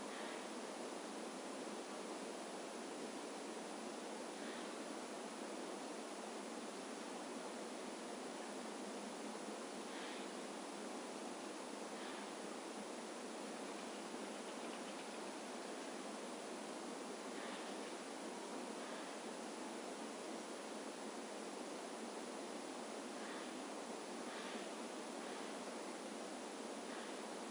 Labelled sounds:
Eurasian Jay (Garrulus glandarius)
- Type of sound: alarm call